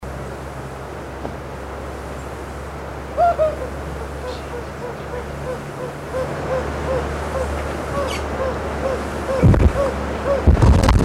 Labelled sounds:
Jocotoco Antpitta (Grallaria ridgelyi)
- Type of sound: song
- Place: Zamora-Chinchipe: Reserva Tapichalaca, Ecuador
- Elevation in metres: 2500
- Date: 2003-03-27 08:00